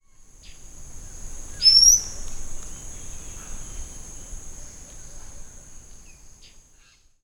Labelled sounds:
Olive-backed Flowerpecker (Prionochilus olivaceus)
- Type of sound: song
- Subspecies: olivaceus
- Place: PICOP, Philippines
- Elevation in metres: 150